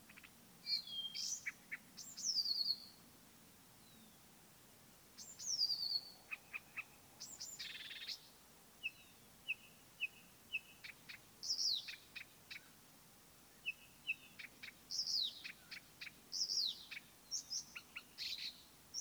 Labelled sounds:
Blyth's Reed Warbler (Acrocephalus dumetorum)
- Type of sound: song